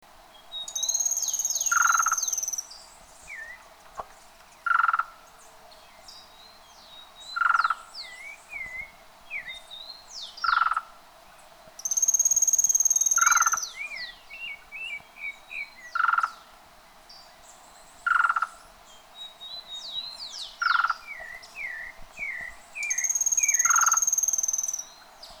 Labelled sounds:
White-wedged Piculet (Picumnus albosquamatus)
- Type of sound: song
- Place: Botucatu, São Paulo, Brazil
- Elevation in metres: 850
- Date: 2016-12-17 06:00